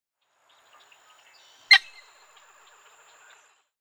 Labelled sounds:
Common Gallinule (Gallinula galeata)
- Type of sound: call
- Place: Viera Wetlands, Florida, United States
- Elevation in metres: 10
- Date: 2014-02-01 10:49